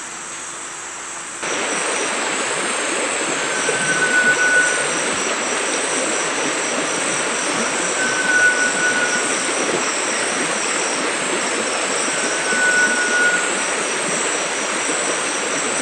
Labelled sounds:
Sunbittern (Eurypyga helias)